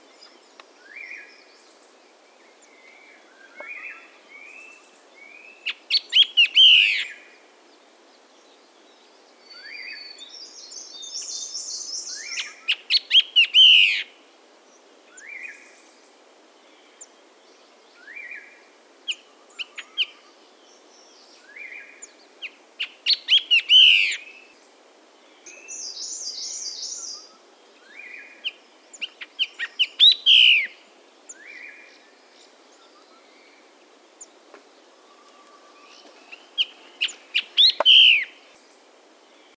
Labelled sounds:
Brown Parrotbill (Cholornis unicolor)
- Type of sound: song